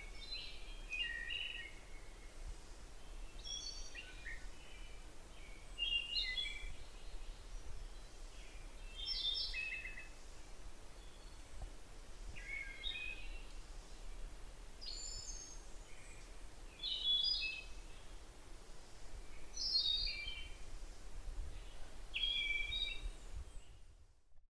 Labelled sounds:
Ruddy-capped Nightingale-Thrush (Catharus frantzii)
- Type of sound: song